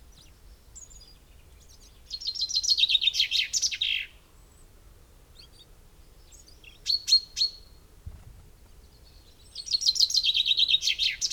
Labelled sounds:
Common Chaffinch (Fringilla coelebs)